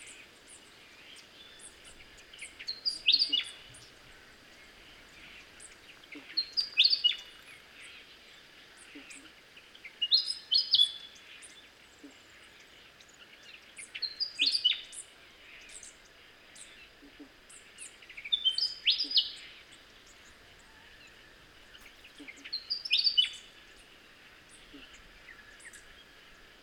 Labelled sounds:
Willie Wagtail (Rhipidura leucophrys)
- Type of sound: song